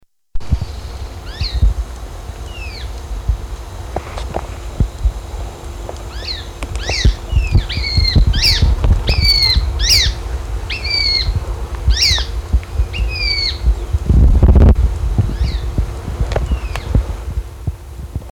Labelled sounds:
Maranon Spinetail (Synallaxis maranonica)
- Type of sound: song
- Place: Tamborapa, Cajamarca, Peru
- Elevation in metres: 790
- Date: 2007-06-29 12:32